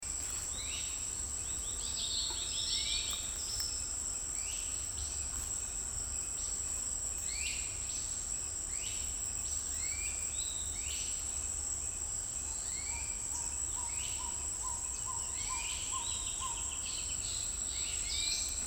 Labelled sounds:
Scrub Greenlet (Hylophilus flavipes)
- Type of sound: song
- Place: PNN Los Katíos (sector Sautatá), Riosucio, Chocó, Colombia
- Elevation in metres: 10
- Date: 2018-01-31 08:00